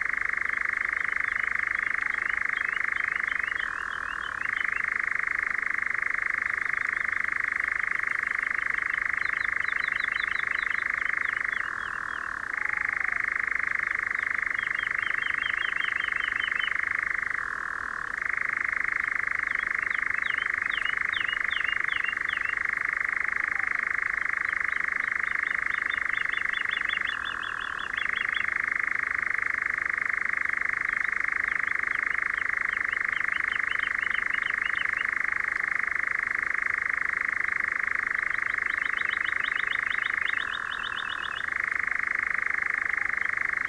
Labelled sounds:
European Nightjar (Caprimulgus europaeus)
- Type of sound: song